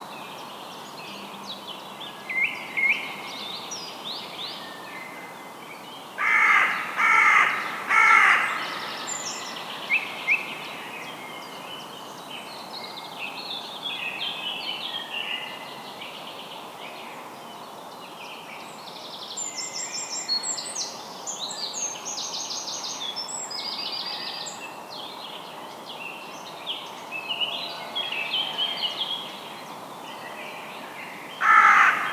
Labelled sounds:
Carrion Crow (Corvus corone)
- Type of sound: call
- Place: Siebentischwald, Augsburg, Bavarian Swabia, Bavaria, Germany
- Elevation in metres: 500
- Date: 2014-06-01